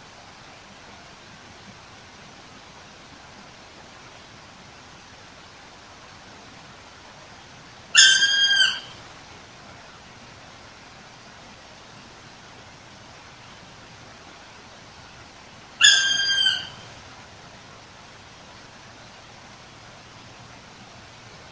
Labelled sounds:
Black Woodpecker (Dryocopus martius)
- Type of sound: call